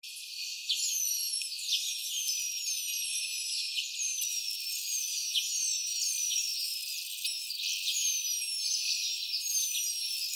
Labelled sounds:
Eurasian Penduline Tit (Remiz pendulinus)
- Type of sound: begging call, call
- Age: juvenile
- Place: Alatyr, Russian Federation
- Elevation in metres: 80
- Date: 2014-06-20 06:30